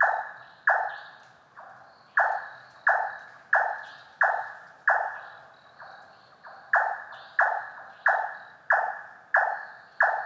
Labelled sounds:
Large-tailed Nightjar (Caprimulgus macrurus)
- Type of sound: song